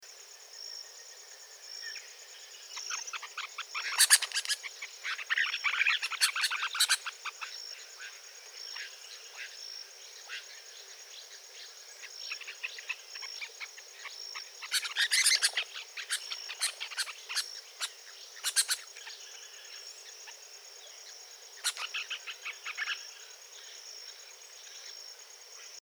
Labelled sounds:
Masked Water Tyrant (Fluvicola nengeta)
- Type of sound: flight call
- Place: Reserva Ecológica dos Petroleiros, Tinguá, Nova Iguaçu, RJ, Brazil
- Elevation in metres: 90
- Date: 2016-09-03 17:00
- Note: There were four birds fighting a bush the lakeshore. Reserva Ecologica dos Petroleiros